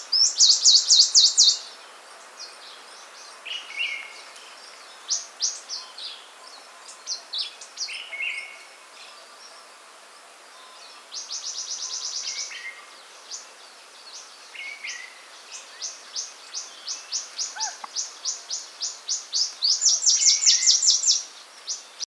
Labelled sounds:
Claudia's Leaf Warbler (Phylloscopus claudiae)
- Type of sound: song